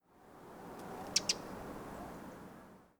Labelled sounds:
Eurasian Wren (Troglodytes troglodytes)
- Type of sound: call
- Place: Marseille, Bouches-du-Rhône, Provence-Alpes-Côte d'Azur, France
- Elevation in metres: 500
- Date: 2015-12-06 13:50